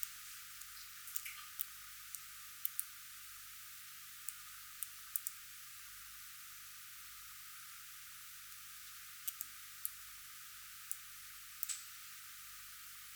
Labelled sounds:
Sickle-bearing Bush-cricket (Phaneroptera falcata)
- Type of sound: calling song